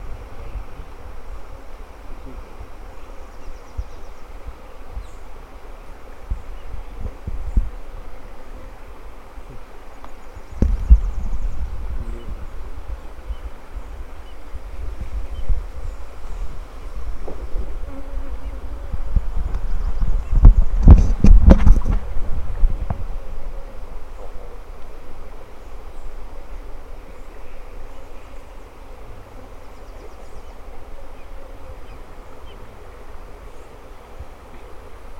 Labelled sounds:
Black-and-white Hawk-Eagle (Spizaetus melanoleucus)
- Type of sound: call